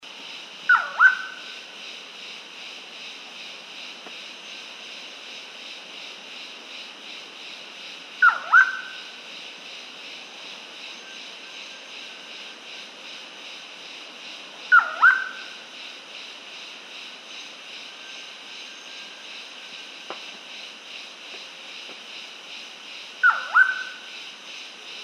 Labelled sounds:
Rusty-naped Pitta (Hydrornis oatesi)
- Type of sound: song
- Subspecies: deborah
- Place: Bukit Fraser, border of Pahang and Selangor, Malaysia
- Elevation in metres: 1250
- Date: 2008-06-06 13:47